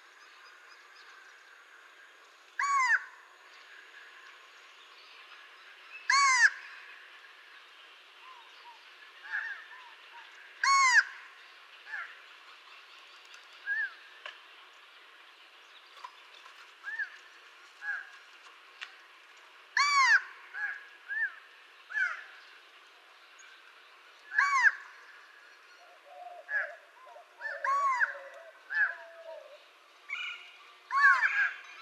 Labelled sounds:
Sinaloa Crow (Corvus sinaloae)
- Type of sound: call